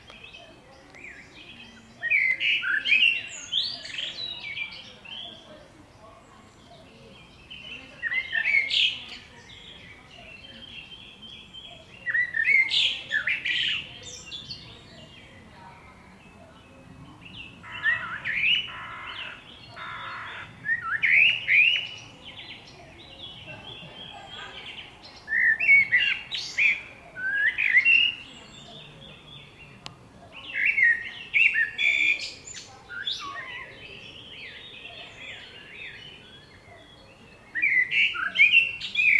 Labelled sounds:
Common Blackbird (Turdus merula)
- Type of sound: song
- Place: Gaaden, Mödling District, Lower Austria, Austria
- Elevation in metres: 360
- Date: 2022-05-05 20:00